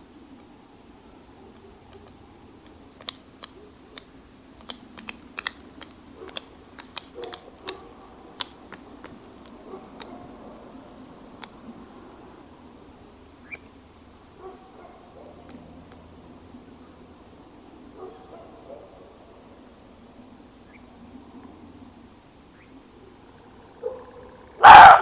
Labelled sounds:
European Nightjar (Caprimulgus europaeus)